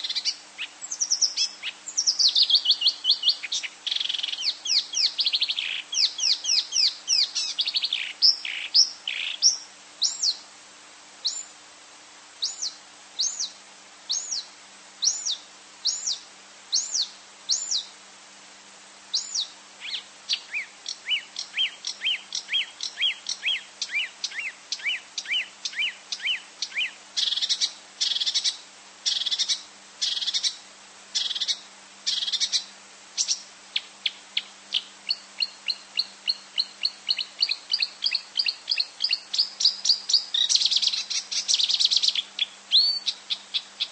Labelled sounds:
Marsh Warbler (Acrocephalus palustris)
- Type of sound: song